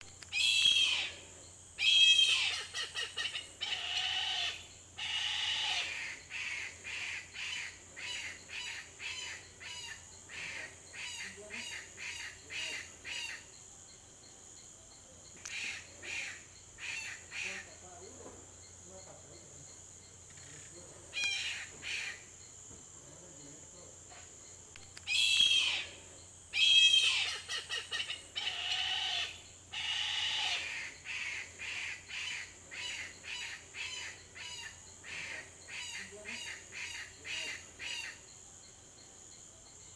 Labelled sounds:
Yellow-headed Caracara (Milvago chimachima)
- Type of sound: alarm call, call, song
- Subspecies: cordata
- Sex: female, male
- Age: adult, juvenile
- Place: Leticia, Amazonas, Colombia
- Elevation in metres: 80
- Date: 2020-05-18 09:00
- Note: Fueron encontrados cuatro individuos de la especie, dos adultos y dos juvenil, forrajeando al nivel arbustivo y de suelo. El registro se realizó en el área de la Reserva Arara Lodge, sobre la vegetación arbórea de tierra firme (alta), al borde del bosque; en la zona rural de la ciudad de Leticia, Amazonas